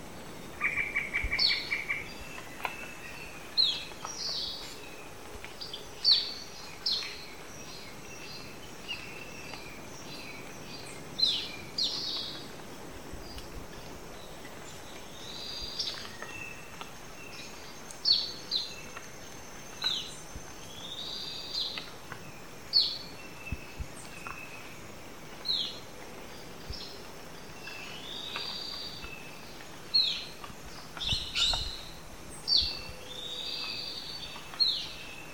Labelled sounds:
Dot-winged Antwren (Microrhopias quixensis)
- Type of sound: call
- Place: Bahía Drake, Provincia de Puntarenas, Costa Rica
- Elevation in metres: 20
- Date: 2020-01-22 07:00